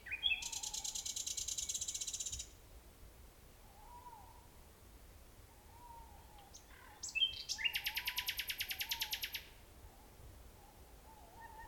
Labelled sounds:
Common Nightingale (Luscinia megarhynchos)
- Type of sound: song